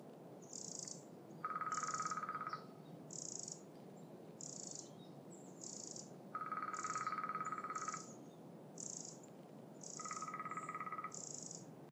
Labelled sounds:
Lesser Spotted Woodpecker (Dryobates minor)
- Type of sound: drumming
- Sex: male
- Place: Dahme-Spreewald (near Heidesee), Brandenburg, Germany
- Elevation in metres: 40
- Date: 2022-02-14 08:04